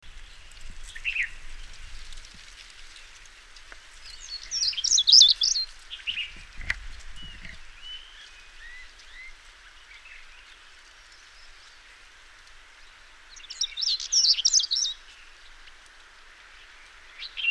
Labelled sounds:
Siberian Stonechat (Saxicola maurus)
- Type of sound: song
- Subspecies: indicus
- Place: Devalsari, Uttarakhand, India
- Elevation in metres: 1450
- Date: 2018-03-17 17:04
- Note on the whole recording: Bird singing from roadside bush; male in full glory, probably older than 2nd cy. Ssp inferred from location